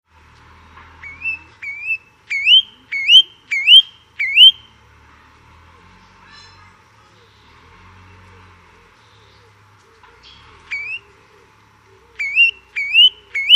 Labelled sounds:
Melanesian Flycatcher (Myiagra caledonica)
- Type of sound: song
- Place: Ouvea, New Caledonia, France
- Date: 2009-06-30